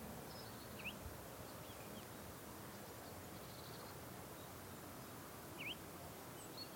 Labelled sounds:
Spotted Redshank (Tringa erythropus)
- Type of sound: flight call
- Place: Kalmthout, Antwerpen, Vlaanderen, Belgium
- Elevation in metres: 20
- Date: 2020-09-29 02:00